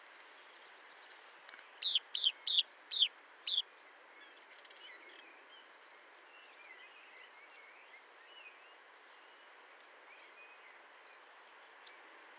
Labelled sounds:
Tree Pipit (Anthus trivialis)
- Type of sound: "bizzz", "sip", M call, call
- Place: Ersa, Haute-Corse, Corsica, France
- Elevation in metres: 0
- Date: 2019-04-14 07:00